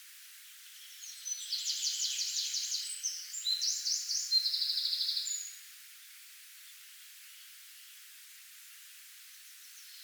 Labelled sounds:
Eurasian Wren (Troglodytes troglodytes)
- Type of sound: song